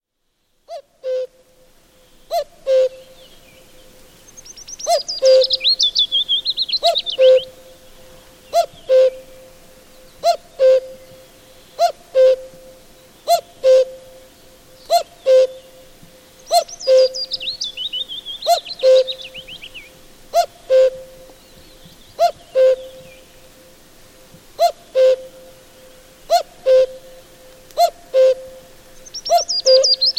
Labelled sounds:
Common Cuckoo (Cuculus canorus)
- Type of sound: song
- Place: Kolari, Tunturi Lapland, Lapland, Finland
- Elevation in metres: 180
- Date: 2017-06-18 10:00